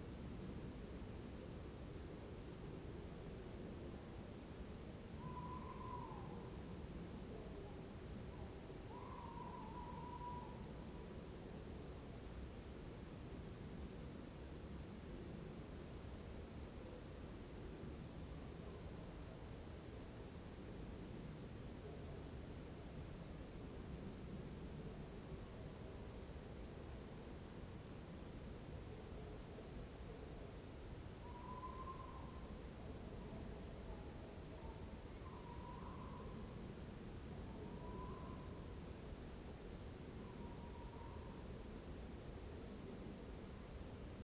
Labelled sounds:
Tawny Owl (Strix aluco)